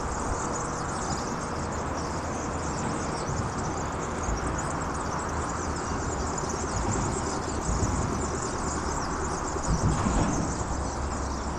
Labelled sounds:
European Serin (Serinus serinus)
- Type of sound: song